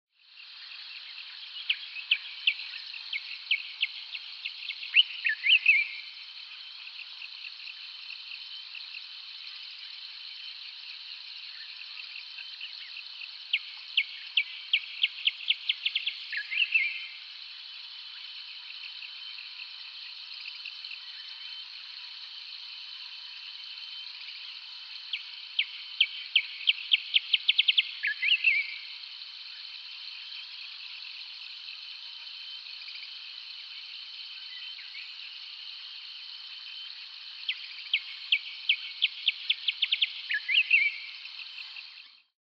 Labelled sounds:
Moustached Grass Warbler (Melocichla mentalis)